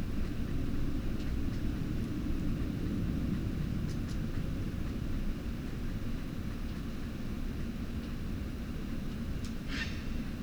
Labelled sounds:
Purple Heron (Ardea purpurea)
- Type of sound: nocturnal flight call